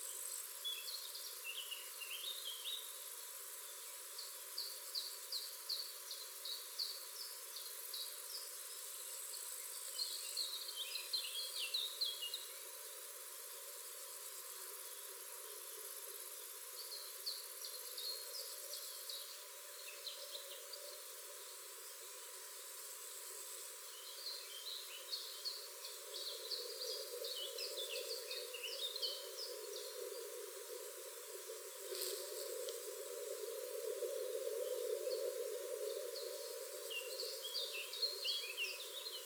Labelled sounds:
Common Chiffchaff (Phylloscopus collybita)
- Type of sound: song